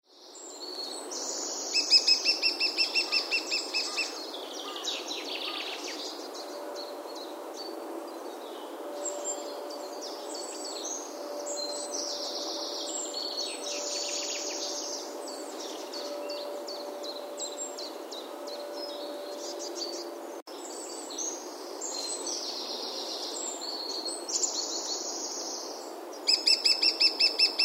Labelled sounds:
Lesser Spotted Woodpecker (Dryobates minor)
- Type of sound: call
- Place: Grote Wei, Meijendel, Wassenaar, ZH, Netherlands
- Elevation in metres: 4
- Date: 2011-03-29 09:00
- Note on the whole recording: Original intervals (30 and 54 sec) shortened